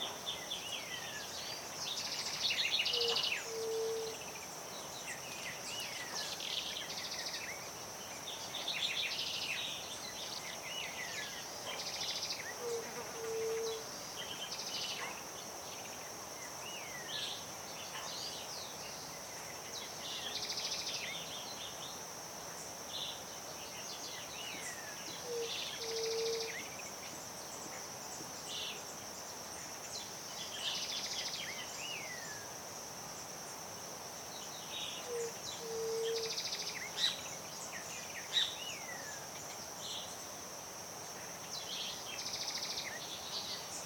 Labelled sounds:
White-tipped Dove (Leptotila verreauxi)
- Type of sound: song
- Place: Victoria, Entre Ríos, Argentina
- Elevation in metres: 10
- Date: 2017-12-07 09:00
- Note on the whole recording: Monotomo "uuuh huu"